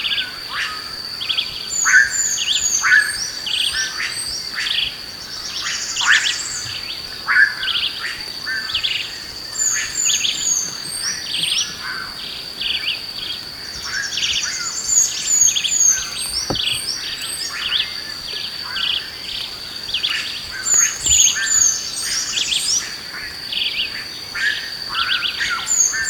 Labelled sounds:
Chestnut-headed Tanager (Thlypopsis pyrrhocoma)
- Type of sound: song